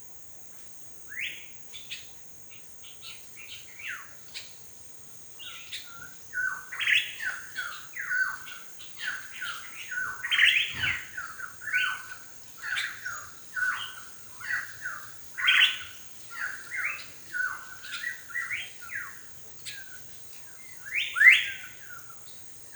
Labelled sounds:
Northern Variable Pitohui (Pitohui kirhocephalus)
- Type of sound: call, song
- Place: Lumi, Aitape-Lumi District, Sandaun Province, Papua New Guinea
- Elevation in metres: 500
- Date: 2023-06-27 09:15